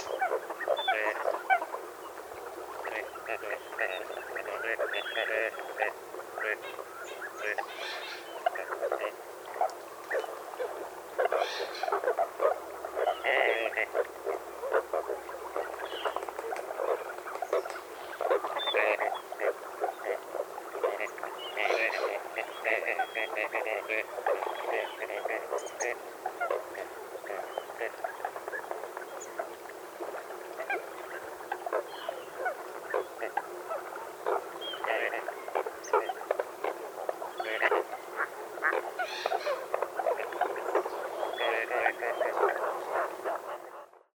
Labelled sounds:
Gadwall (Mareca strepera)
- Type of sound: call